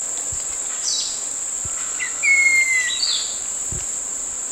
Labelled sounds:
Cinnamon Attila (Attila cinnamomeus)
- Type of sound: call
- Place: Caño Colorado, Monagas, Venezuela
- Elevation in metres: 0
- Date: 1994-03-05
- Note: ID certainty 100%. (Archiv. tape 8 side A track 20 seq. A)